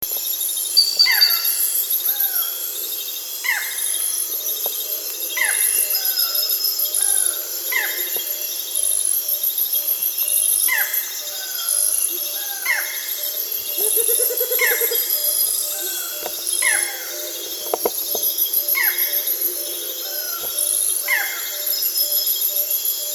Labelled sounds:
Barred Forest Falcon (Micrastur ruficollis)
- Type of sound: song
- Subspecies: concentricus
- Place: Purus River, Boca do Acre, State of Amazonas, Brazil
- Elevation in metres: 150
- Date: 2017-06-25 04:30
- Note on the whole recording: FCF02165 - Fonoteca Casa da Floresta